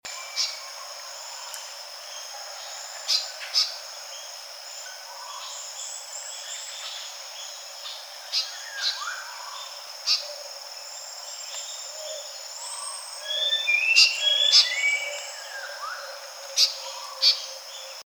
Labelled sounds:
Black-bibbed Monarch (Symposiachrus mundus)
- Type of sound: call
- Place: Tanimbar Islands: Site 1 Yamdena, Maluku, Indonesia
- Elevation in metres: 40
- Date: 2012-08-19 08:15